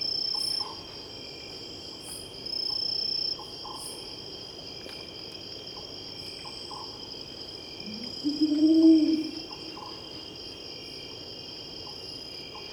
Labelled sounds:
Brown Wood Owl (Strix leptogrammica)
- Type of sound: song